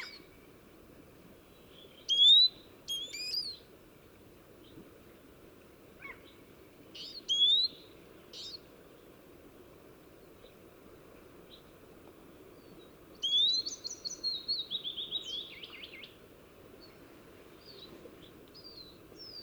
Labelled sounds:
Eurasian Siskin (Spinus spinus)